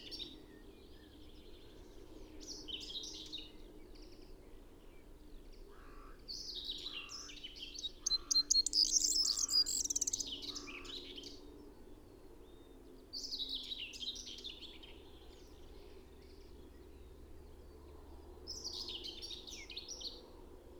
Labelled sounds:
Corn Bunting (Emberiza calandra)
- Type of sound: song